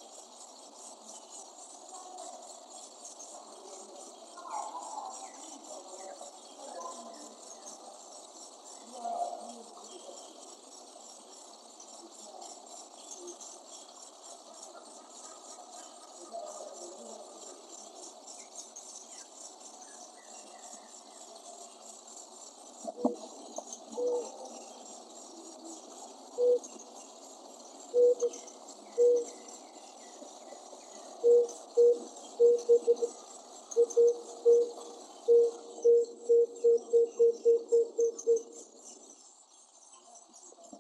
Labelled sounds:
Tambourine Dove (Turtur tympanistria)
- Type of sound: Call